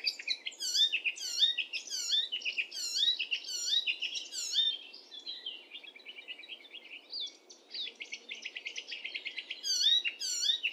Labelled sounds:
Icterine Warbler (Hippolais icterina)
- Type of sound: song